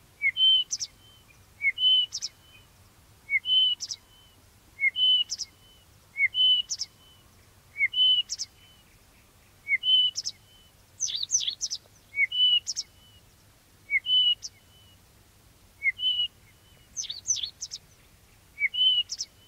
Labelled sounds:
Blyth's Reed Warbler (Acrocephalus dumetorum)